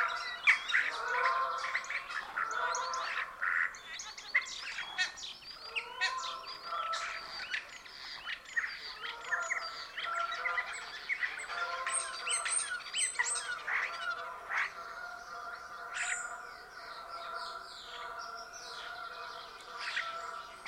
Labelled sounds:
Common Starling (Sturnus vulgaris)
- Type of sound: song